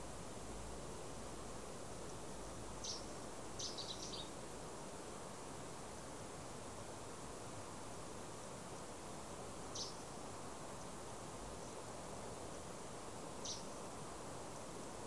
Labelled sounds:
Cetti's Warbler (Cettia cetti)
- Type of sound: song